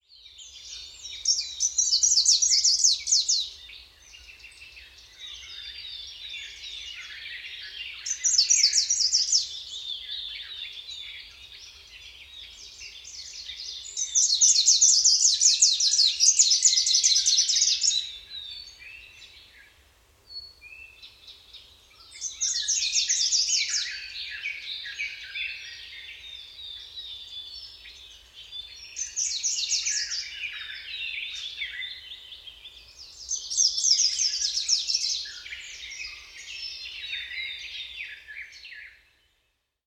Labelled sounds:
Greenish Warbler (Phylloscopus trochiloides)
- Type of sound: song
- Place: Gorod Severoural'sk, Sverdlovskaya oblast', Russian Federation
- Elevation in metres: 300
- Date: 2018-06-12 06:00